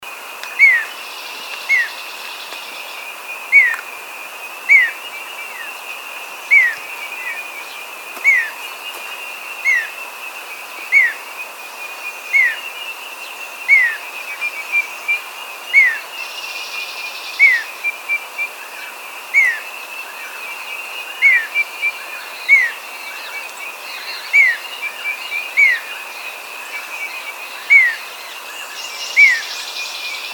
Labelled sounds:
Santa Marta Bush Tyrant (Myiotheretes pernix)
- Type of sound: song?
- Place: RNA El Dorado, Sierra de Santa Marta, Magdalena, Colombia
- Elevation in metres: 2530
- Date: 2007-11-02 06:16
- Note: A second indiv. can be heard in bg